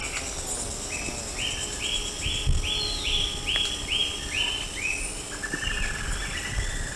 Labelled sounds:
Olivaceous Woodcreeper (Sittasomus griseicapillus)
- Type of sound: song
- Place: Noel Kempff Mercado National Park, Huanchaca Dos, Bolivia
- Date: 2002-12-12 06:00
- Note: Certainty: 99%. Distance to mike: 35 m. single low quality song. Habitat: Evergreen lowland forest, Gallery forest. Ref: NKM07B145